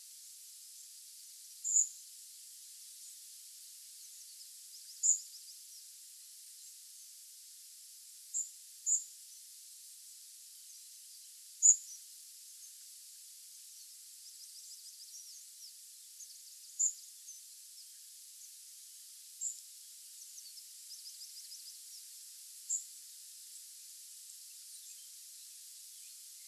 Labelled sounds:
Eurasian Wren (Troglodytes troglodytes)
- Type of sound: begging call